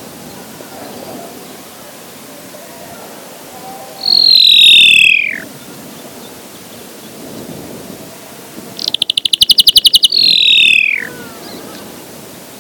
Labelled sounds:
African Rock Pipit (Anthus crenatus)